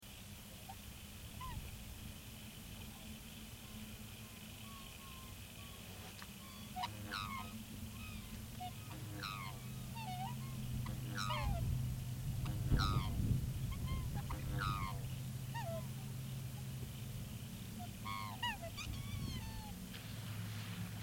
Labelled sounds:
Black Swan (Cygnus atratus)
- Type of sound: song
- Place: Point Wilson, Greater Geelong City, Victoria, Australia
- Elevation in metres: 0
- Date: 2022-07-09 12:30
- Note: A large flock of swans calling from the water